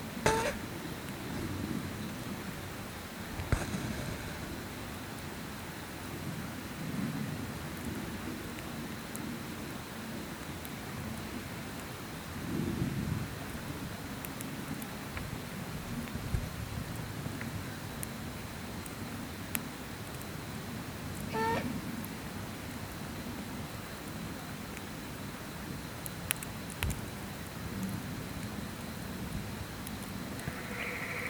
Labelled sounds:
Great Horned Owl (Bubo virginianus)